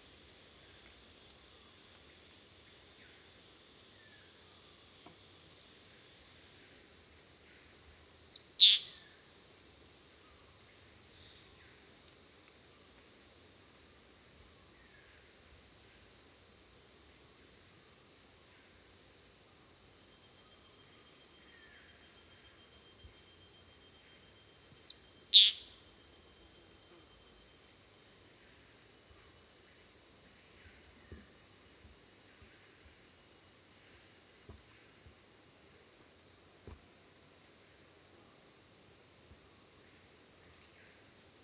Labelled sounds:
Red-headed Manakin (Ceratopipra rubrocapilla)